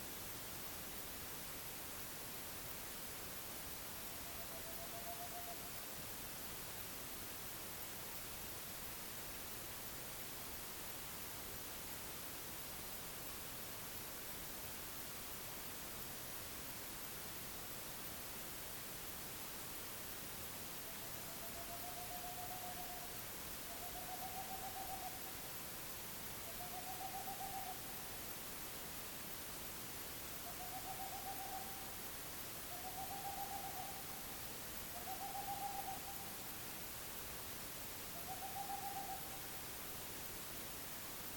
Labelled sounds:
Boreal Owl (Aegolius funereus)
- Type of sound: song